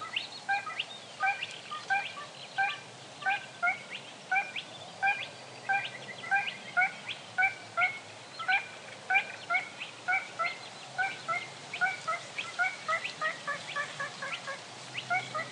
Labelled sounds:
Little Crake (Zapornia parva)
- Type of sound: song